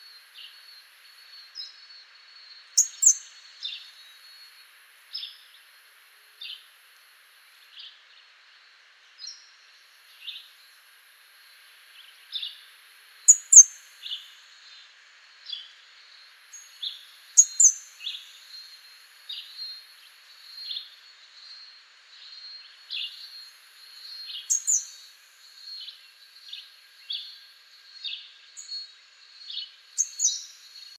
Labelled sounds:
Chestnut-capped Warbler (Basileuterus delattrii)